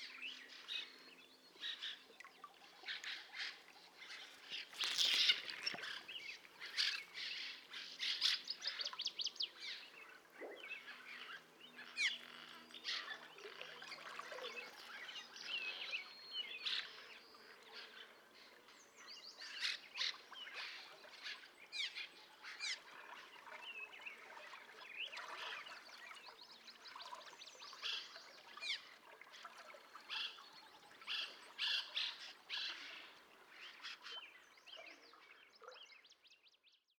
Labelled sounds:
American Cliff Swallow (Petrochelidon pyrrhonota)
- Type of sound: call